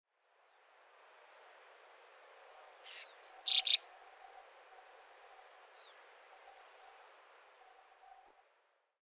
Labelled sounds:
Sand Martin (Riparia riparia)
- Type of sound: call
- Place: Gmina Strzegowo (near Sułkowo Borowe), mławski, mazowieckie, Poland
- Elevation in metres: 150
- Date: 2016-07-25 12:00